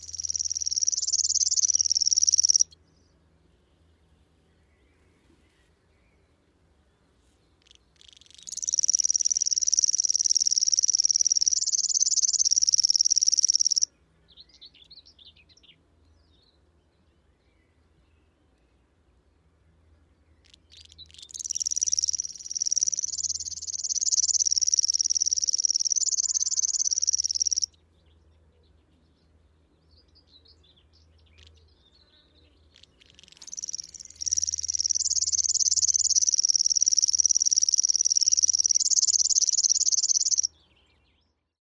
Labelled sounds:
River Warbler (Locustella fluviatilis)
- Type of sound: song